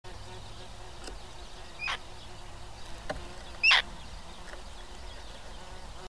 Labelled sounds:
Black-winged Kite (Elanus caeruleus)
- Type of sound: call, flight call
- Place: espartinas, sevilla, andalucía, Spain
- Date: 2017-01-13